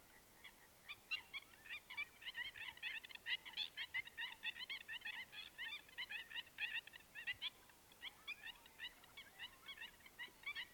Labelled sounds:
Black-winged Stilt (Himantopus himantopus)
- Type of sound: call, song
- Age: adult
- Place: Boismont, Somme, Hauts-de-France, France
- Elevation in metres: 0
- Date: 2020-04-01 20:30
- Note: Nocturnal call, uncertain function